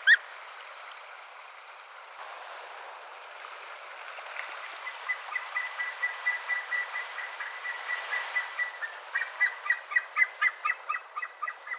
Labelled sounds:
White-tailed Eagle (Haliaeetus albicilla)